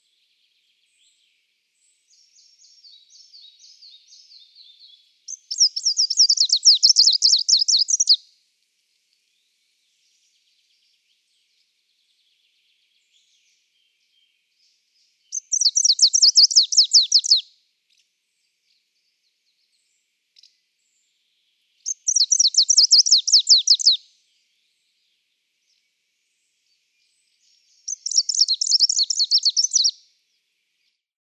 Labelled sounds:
Greenish Warbler (Phylloscopus trochiloides)
- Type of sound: song